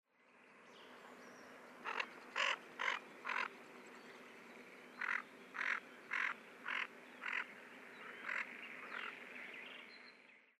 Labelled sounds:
Tufted Duck (Aythya fuligula)
- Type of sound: call
- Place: Lewsze Peatworks, Podlaskie Voivodeship, Poland
- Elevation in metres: 140
- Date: 2017-06-09 21:00